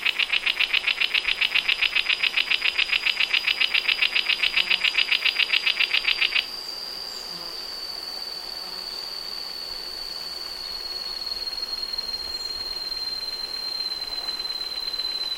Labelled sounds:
Brown Bush Warbler (Locustella luteoventris)
- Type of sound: song